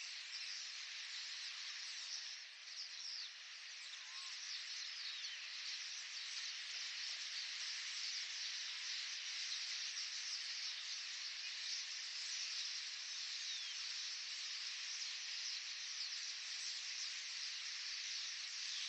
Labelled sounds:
Common Starling (Sturnus vulgaris)